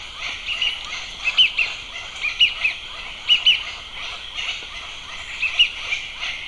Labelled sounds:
White-throated Barbtail (Premnoplex tatei)
- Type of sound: call
- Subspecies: tatei
- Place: Cerro Negro, Monagas, Venezuela
- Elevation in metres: 1200
- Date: 1994-08-27
- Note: ID certainty 100%. (Archiv. tape 9 side B track 7 seq. A)